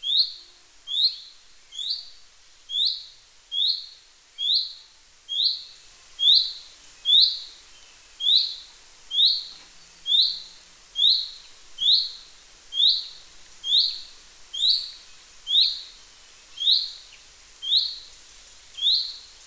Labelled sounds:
Common Chiffchaff (Phylloscopus collybita)
- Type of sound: call